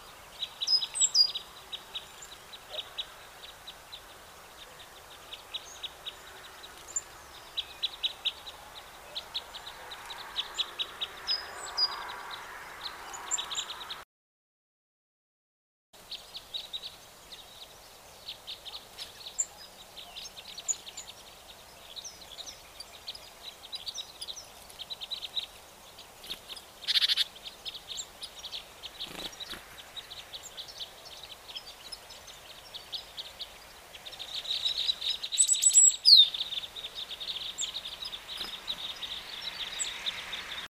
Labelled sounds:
Great Tit (Parus major)
- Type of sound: call